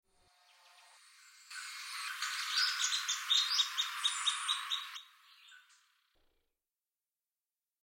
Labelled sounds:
Grey-bellied Spinetail (Synallaxis cinerascens)
- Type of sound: song
- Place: Parque Estadual Itaberaba - Guarulhos, SP, Brazil
- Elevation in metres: 1050
- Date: 2010-01-25 10:30